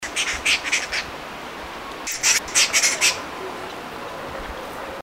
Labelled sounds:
Band-backed Wren (Campylorhynchus zonatus)
- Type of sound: call
- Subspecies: restrictus
- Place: Guatemala Parque Ecologico Jacarandes de Cayala, Guatemala
- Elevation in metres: 1400
- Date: 2013-03-03 16:00